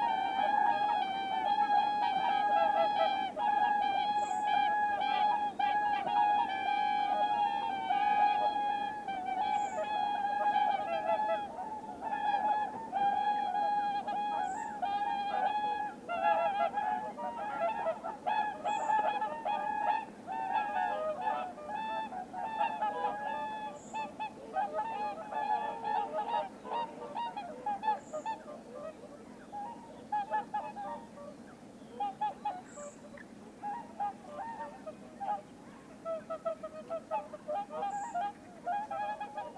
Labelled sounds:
Whooper Swan (Cygnus cygnus)